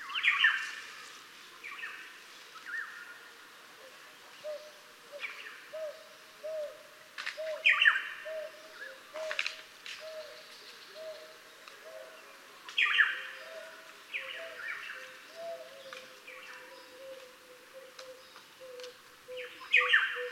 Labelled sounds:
Ethiopian Oriole (Oriolus monacha)
- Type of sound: song